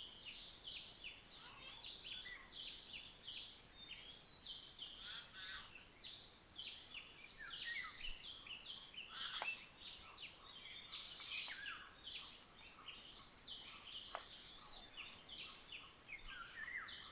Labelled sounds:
Southern Hill Myna (Gracula indica)
- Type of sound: call